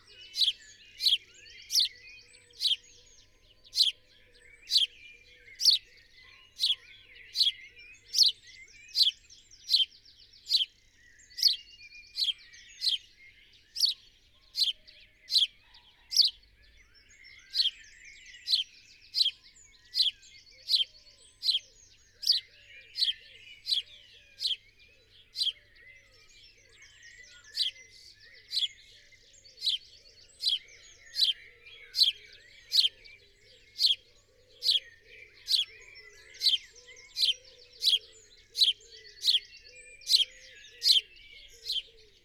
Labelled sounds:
House Sparrow (Passer domesticus)
- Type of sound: call